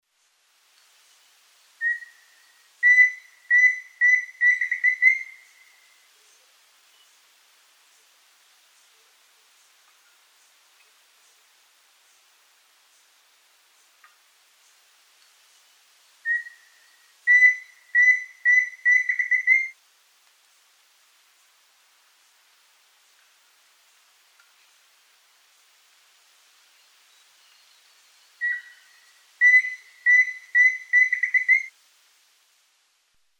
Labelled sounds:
Chestnut-naped Antpitta (Grallaria nuchalis)
- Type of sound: song
- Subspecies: nuchalis
- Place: Napo: upper Cordillera de los Huacamayos, Ecuador
- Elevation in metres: 2250